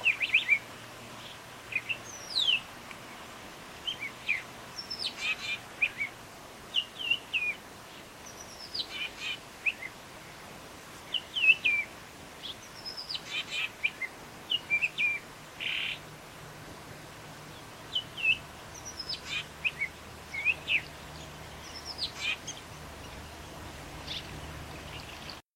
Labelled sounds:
Southern Fiscal (Lanius collaris)